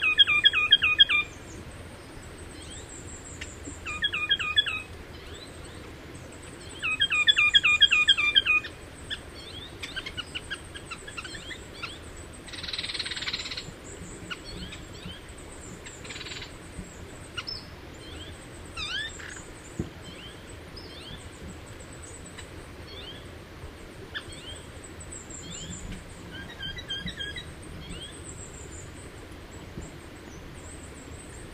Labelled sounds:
Krüper's Nuthatch (Sitta krueperi)